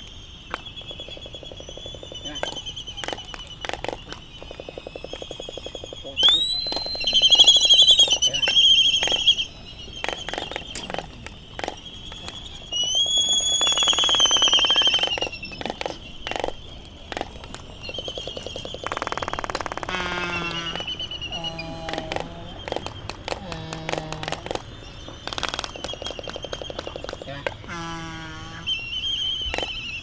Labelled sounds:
Laysan Albatross (Phoebastria immutabilis)